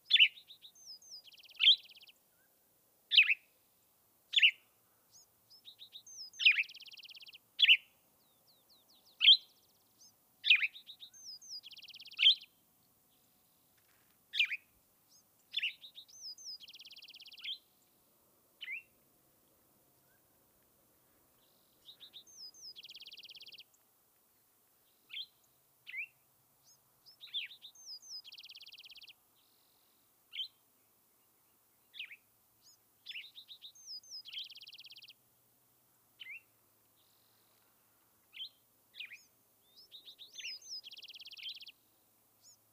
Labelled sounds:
Grey Vireo (Vireo vicinior)
- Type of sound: song